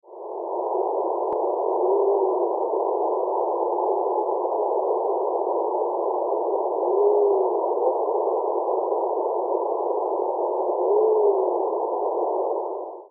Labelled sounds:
White-throated Ground Dove (Pampusana xanthonura)
- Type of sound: song
- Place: Guguan, Micronesia
- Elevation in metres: 100
- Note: Typical call. Heavy filtering, bird quite distant in thick cover